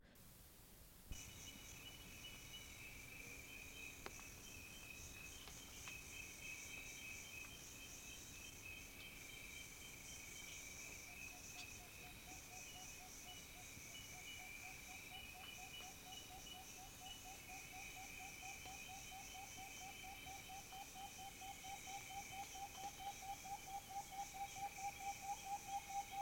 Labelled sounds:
Rufescent Screech Owl (Megascops ingens)
- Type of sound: song
- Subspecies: colombianus
- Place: Nariño, Ricaurte, Reserva Natural La Planada, Al sur de Ricaurte, Colombia
- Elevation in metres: 1800
- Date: 1992-06-21